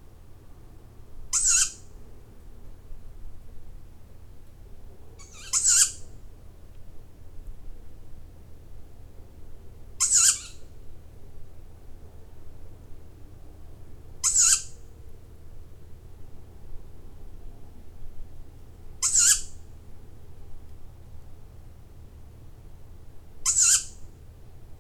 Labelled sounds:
Tawny Owl (Strix aluco)
- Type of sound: begging call